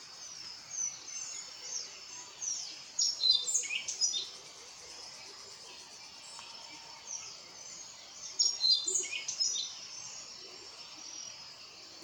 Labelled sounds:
Orange-billed Nightingale-Thrush (Catharus aurantiirostris)
- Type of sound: song
- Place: El Valle de Antón, Coclé Province, Panama
- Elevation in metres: 600
- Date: 2021-06-28 05:44